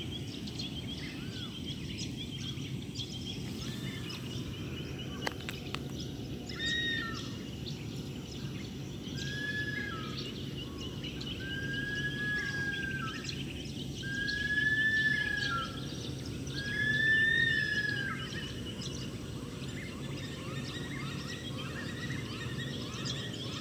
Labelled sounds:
Bush Stone-curlew (Burhinus grallarius)
- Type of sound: call